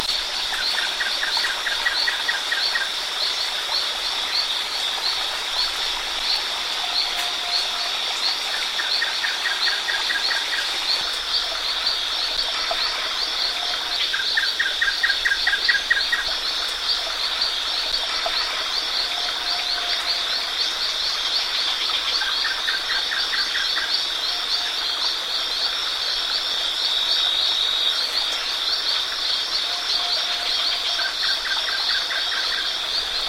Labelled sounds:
Chattering Gnatwren (Ramphocaenus sticturus)
- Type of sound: call
- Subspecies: obscurus
- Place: Lago Lindo, San Martin, Peru
- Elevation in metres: 650
- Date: 2014-05-19 18:00